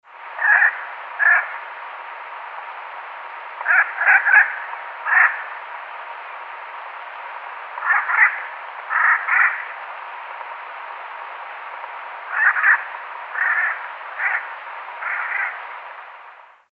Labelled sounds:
Hyacinth Macaw (Anodorhynchus hyacinthinus)
- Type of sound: call
- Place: Fazenda das Araras, Ruta Transpantaneira, Pocone, Mato Grosso, Brazil
- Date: 1992-02-17